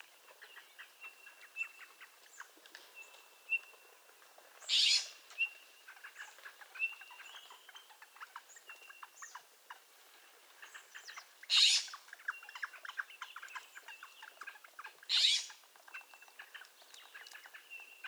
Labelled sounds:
Woodhouse's Scrub Jay (Aphelocoma woodhouseii)
- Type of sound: call